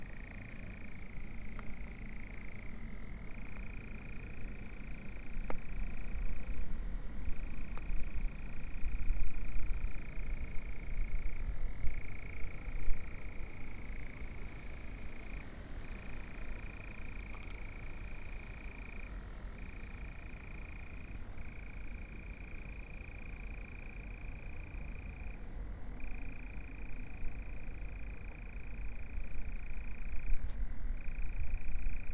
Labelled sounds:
European Nightjar (Caprimulgus europaeus)
- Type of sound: song
- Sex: male
- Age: adult
- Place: Greenham, West Berkshire, England, United Kingdom
- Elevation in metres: 120
- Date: 2020-05-31 22:00
- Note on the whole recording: Recorded singing from a perch on Greenham Common with a Tascam DR-05X recorder